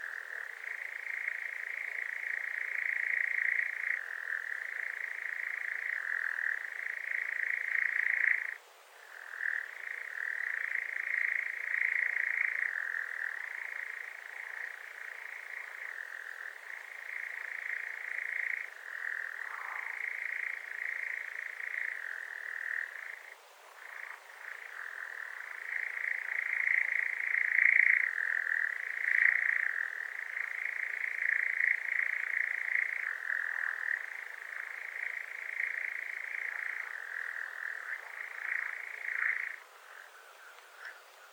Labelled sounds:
European Nightjar (Caprimulgus europaeus)
- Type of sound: song
- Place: Leusden, Leusden, Utrecht, Netherlands
- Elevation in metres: 40
- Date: 2013-06-18 23:09